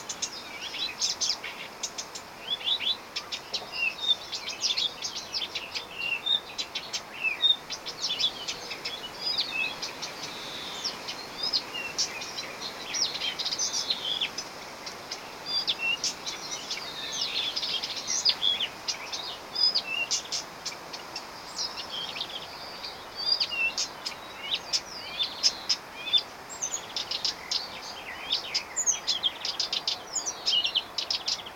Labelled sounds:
Blyth's Reed Warbler (Acrocephalus dumetorum)
- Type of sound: song